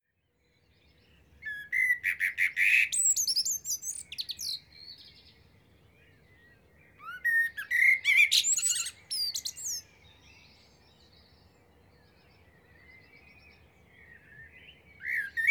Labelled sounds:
Common Blackbird (Turdus merula)
- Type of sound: song
- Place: Hochdorf / Enz, Baden-Württemberg, Germany
- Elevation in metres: 360
- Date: 2017-05-22 04:42
- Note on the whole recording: Perched on rooftop